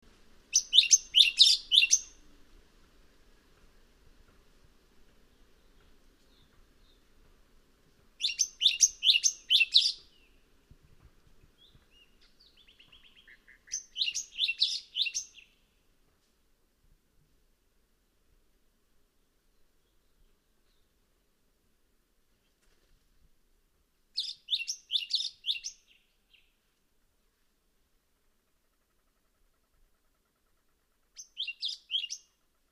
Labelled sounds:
Orange-bellied Leafbird (Chloropsis hardwickii)
- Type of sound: song
- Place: Buxa Tiger Reserve, West Bengal, India
- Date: 2006-02-08